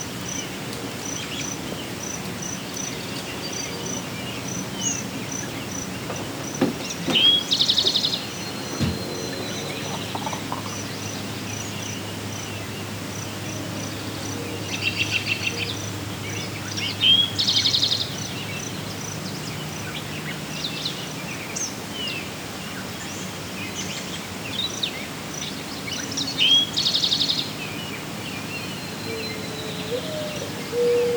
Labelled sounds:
Eastern Towhee (Pipilo erythrophthalmus)
- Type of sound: song